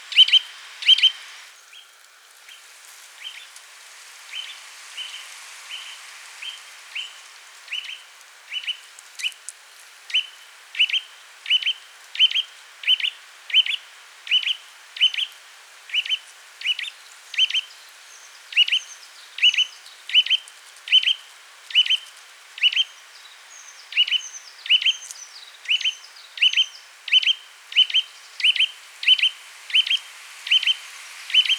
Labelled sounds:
Eurasian Nuthatch (Sitta europaea)